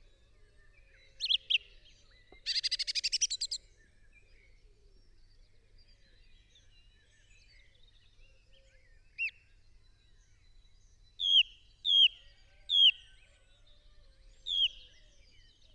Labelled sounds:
Song Thrush (Turdus philomelos)
- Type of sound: song